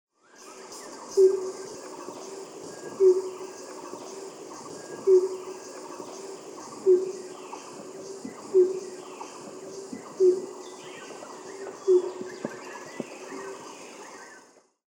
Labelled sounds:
Malayan Night Heron (Gorsachius melanolophus)
- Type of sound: song
- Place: Manas National Park, Assam, India
- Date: 2018-04-09 18:00
- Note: Spontaneous song in late afternoon